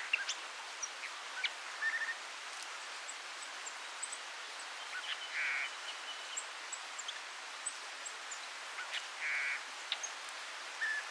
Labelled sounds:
Scrubtit (Acanthornis magna)
- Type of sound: song?